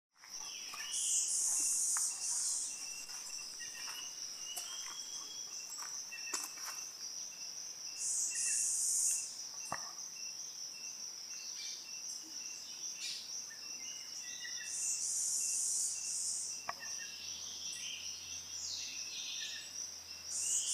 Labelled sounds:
Orange-billed Sparrow (Arremon aurantiirostris)
- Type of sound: song
- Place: Ibagué, Tolima, Colombia
- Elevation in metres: 1100
- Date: 2017-08-30 06:30